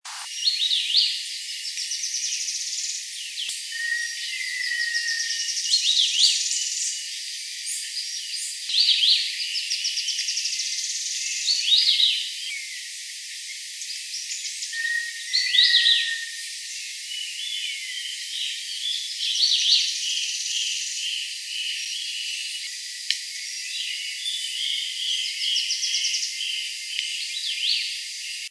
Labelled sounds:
Chestnut-shouldered Antwren (Euchrepomis humeralis)
- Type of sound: song
- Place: Jordão, Acre, Brazil
- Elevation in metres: 70
- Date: 2010-07-22 07:30